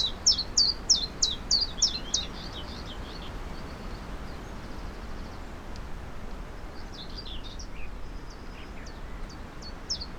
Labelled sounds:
Common Chiffchaff (Phylloscopus collybita)